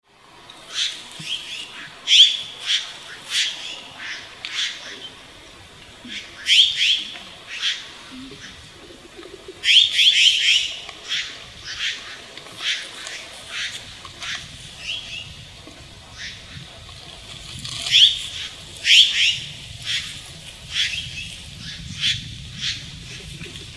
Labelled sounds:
Transvolcanic Jay (Aphelocoma ultramarina)
- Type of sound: call
- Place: Uruapan, Michoacán, Mexico
- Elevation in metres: 1900
- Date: 2019-08-31 12:30